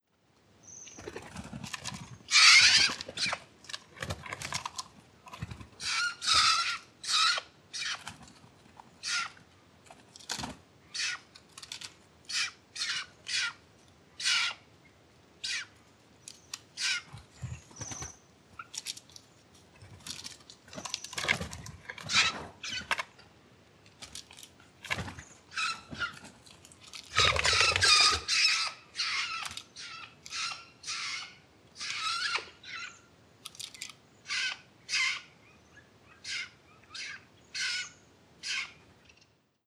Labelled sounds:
Siberian Jay (Perisoreus infaustus)
- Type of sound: call, begging or aggression call?
- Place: Styggrubba, Vilhelmina Municipality, Västerbottens län, Sweden
- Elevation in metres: 550
- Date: 2022-09-22 11:00